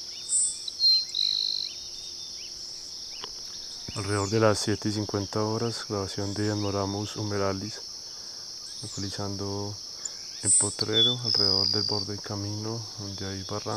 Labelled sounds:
Grassland Sparrow (Ammodramus humeralis)
- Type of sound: song